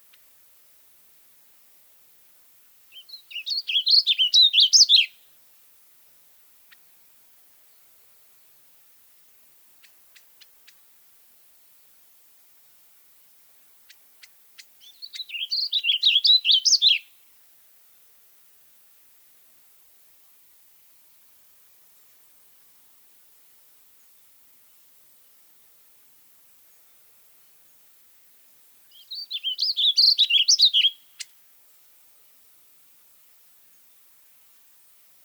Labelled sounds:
Warbling Vireo (Vireo gilvus)